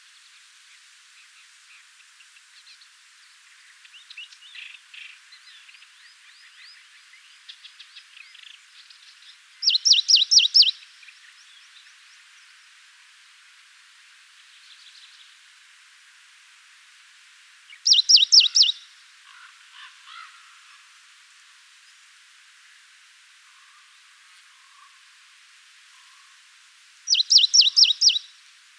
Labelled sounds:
Dusky Warbler (Phylloscopus fuscatus)
- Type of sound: song